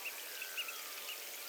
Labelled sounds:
Eurasian Oystercatcher (Haematopus ostralegus)
- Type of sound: call
- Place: Nordfriesland (near Vollerwiek), Schleswig-Holstein, Germany
- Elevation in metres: 0
- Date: 2023-08-21 21:00